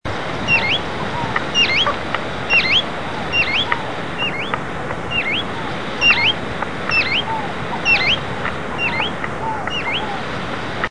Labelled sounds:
Green-backed Becard (Pachyramphus viridis)
- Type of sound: song
- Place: Pernambuco, Betânia, RPPN Maurício Dantas, Brazil
- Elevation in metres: 499
- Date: 2001-12-26